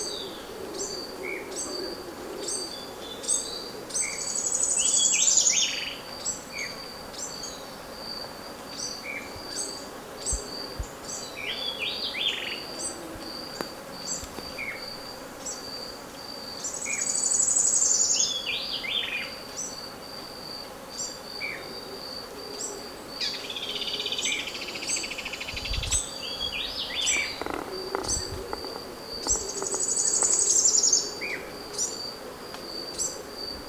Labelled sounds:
Trilling Gnatwren (Ramphocaenus melanurus)